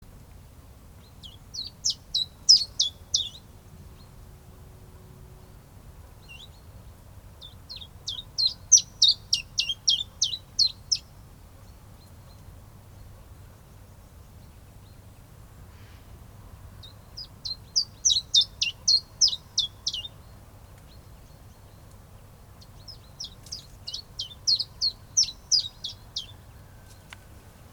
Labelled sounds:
Common Chiffchaff (Phylloscopus collybita)
- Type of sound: song
- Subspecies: abietinus
- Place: Cheboksarskiy rayon, Chuvashia, Russian Federation
- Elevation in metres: 80
- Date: 2013-09-13 09:00